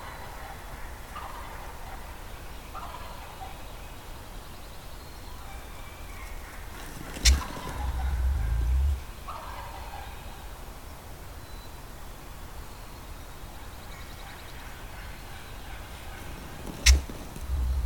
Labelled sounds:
Wild Turkey (Meleagris gallopavo)
- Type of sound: song